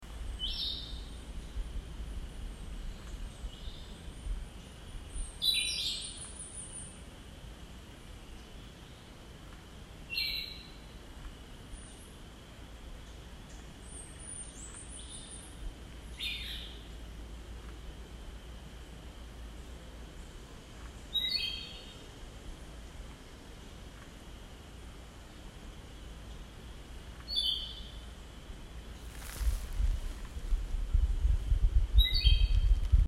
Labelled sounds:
Andean Solitaire (Myadestes ralloides)
- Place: Parque Natural Chicaque, Cundinamarca, Colombia
- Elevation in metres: 2300
- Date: 2023-01-22 07:00